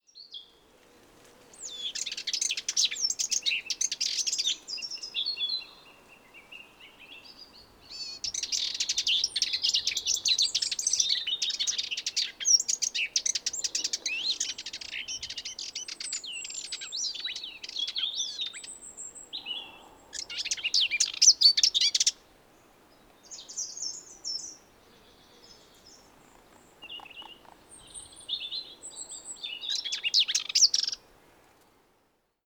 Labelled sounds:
Eastern Subalpine Warbler (Curruca cantillans)
- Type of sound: song
- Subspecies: cantillans
- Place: Beni M Tir, Ain Draham, Jendouba, Tunisia
- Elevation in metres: 650
- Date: 2015-05-13 14:00
- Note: Sardininan Warbler (Sylvia melanocephala) at 00:14 for 4.5 sec